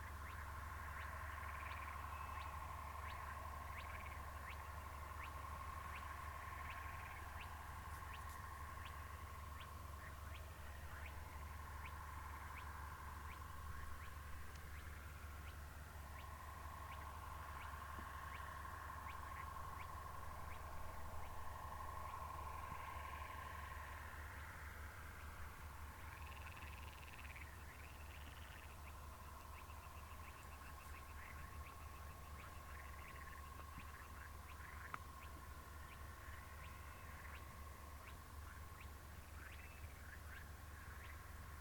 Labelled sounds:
Spotted Crake (Porzana porzana)
- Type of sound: song